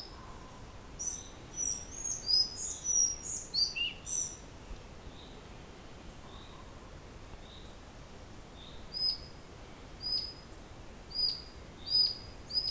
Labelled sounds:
Collared Flycatcher (Ficedula albicollis)
- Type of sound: song